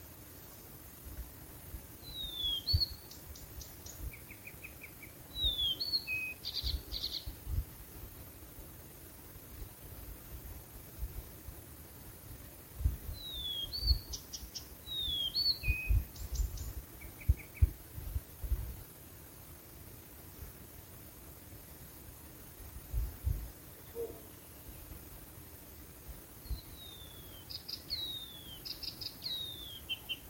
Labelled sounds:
Blyth's Reed Warbler (Acrocephalus dumetorum)
- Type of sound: song